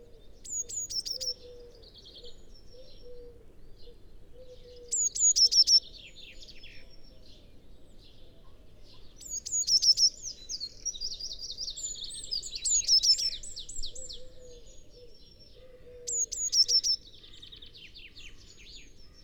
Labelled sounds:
Eurasian Blue Tit (Cyanistes caeruleus)
- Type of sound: call